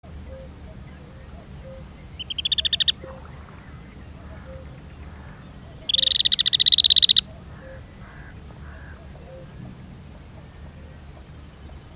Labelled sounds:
Temminck's Stint (Calidris temminckii)
- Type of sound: call, song
- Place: Mariinsko-Posadskiy rayon, Chuvashia, Russian Federation
- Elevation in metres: 50
- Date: 2017-05-24 18:00